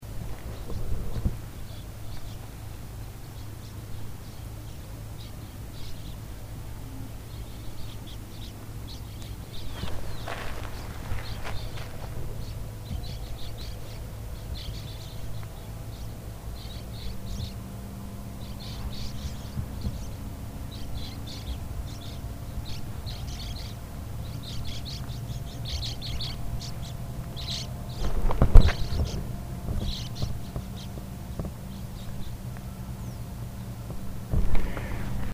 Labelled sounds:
Mountain Parakeet (Psilopsiagon aurifrons)
- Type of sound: song
- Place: Abra Pampa, Cochinoca, Jujuy Province, Argentina
- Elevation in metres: 3500
- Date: 2013-01-19 12:00